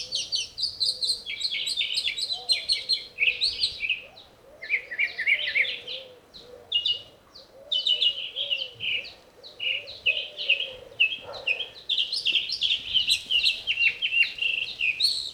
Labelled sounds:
Northern Mockingbird (Mimus polyglottos)